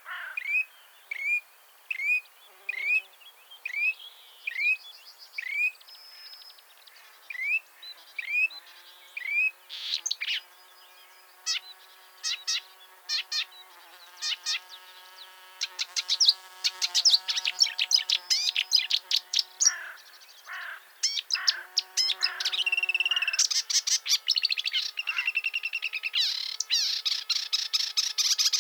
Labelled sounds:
Marsh Warbler (Acrocephalus palustris)